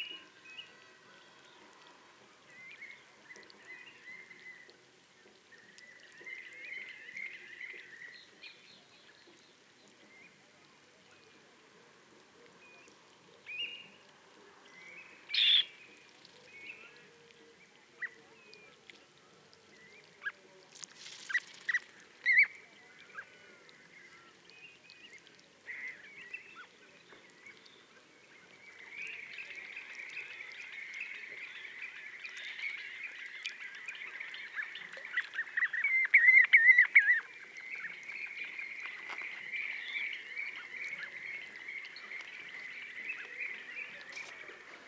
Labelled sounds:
Common Ringed Plover (Charadrius hiaticula)